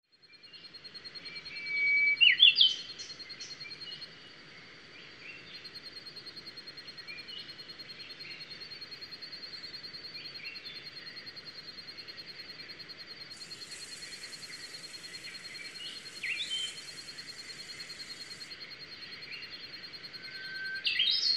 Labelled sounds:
Fiji Bush Warbler (Horornis ruficapilla)
- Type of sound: song
- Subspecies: badiceps
- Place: Abaca, Koroyanitu Heritage Park, Viti Levu, Fiji
- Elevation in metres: 600
- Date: 2012-06-05 06:50